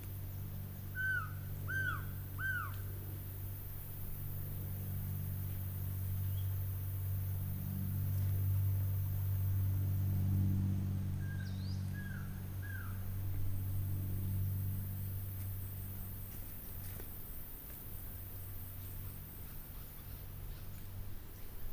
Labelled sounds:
Black-throated Trogon (Trogon rufus)
- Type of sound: song